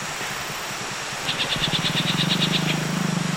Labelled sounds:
White-rumped Triller (Lalage leucopygialis)
- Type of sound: song
- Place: Lolayan, Bolaang Mongondow, North Sulawesi, Indonesia
- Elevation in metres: 300
- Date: 2013-09-23 11:30